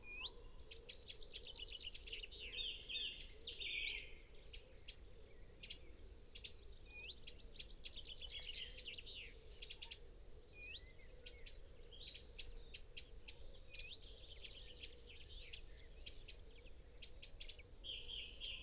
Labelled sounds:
Eurasian Wren (Troglodytes troglodytes)